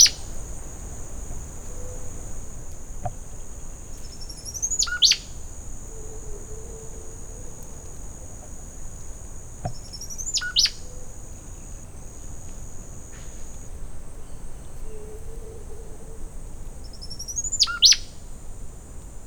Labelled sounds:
Bay Wren (Cantorchilus nigricapillus)
- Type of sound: song